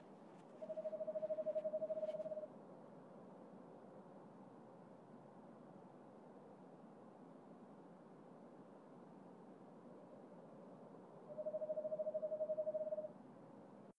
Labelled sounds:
Eastern Screech Owl (Megascops asio)
- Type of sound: call
- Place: McDowell Forest Preserve, DuPage County, Illinois, United States
- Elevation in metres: 220
- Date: 2014-02-22 05:30
- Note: Recording amplified; background noise reduced. I whistled back and forth with this individual for several minutes